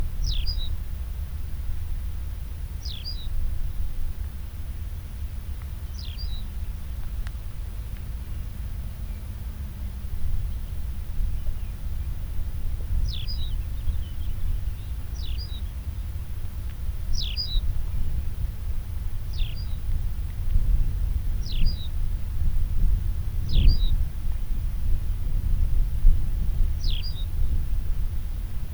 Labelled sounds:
Tawny Pipit (Anthus campestris)
- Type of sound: song
- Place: Vezzano, Trentino, Trentino-Alto Adige, Italy
- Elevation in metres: 1600
- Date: 2020-06-06 07:50